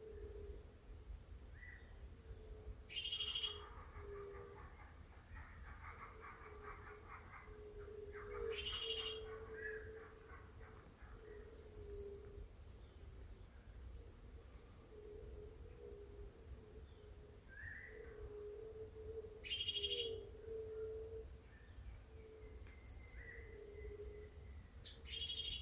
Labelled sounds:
Green-chinned Euphonia (Euphonia chalybea)
- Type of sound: song
- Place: Horto Botânico Irmão Teodoro Luis, Capão do Leão, Rio Grande do Sul, Brazil
- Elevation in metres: 20
- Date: 2019-10-08 09:00